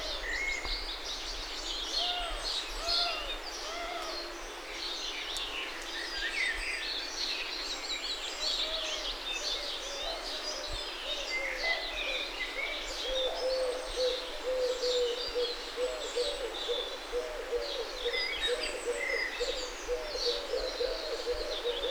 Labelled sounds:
Eurasian Collared Dove (Streptopelia decaocto)
- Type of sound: song